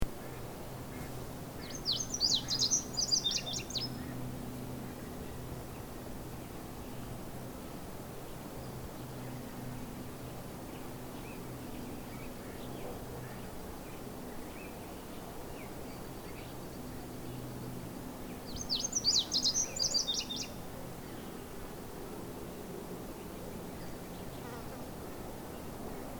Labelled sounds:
Indigo Bunting (Passerina cyanea)
- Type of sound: song
- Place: Eastside Bosque, South Valley, Bernalillo County, New Mexico, United States
- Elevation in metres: 1500
- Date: 2017-06-19 10:01
- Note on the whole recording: Long space between songs. Hot morning, bird high in a cottonwood snag